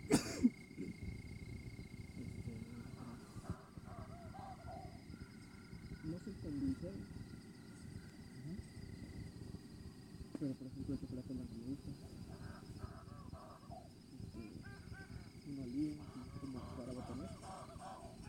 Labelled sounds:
Townsend's Shearwater (Puffinus auricularis)
- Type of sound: call